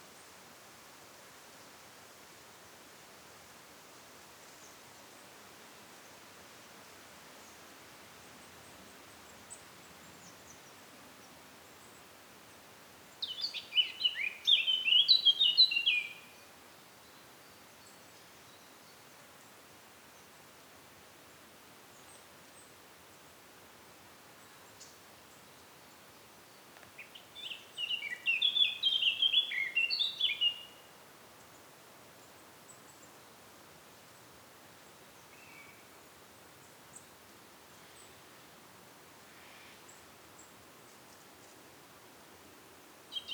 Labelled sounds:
Eurasian Blackcap (Sylvia atricapilla)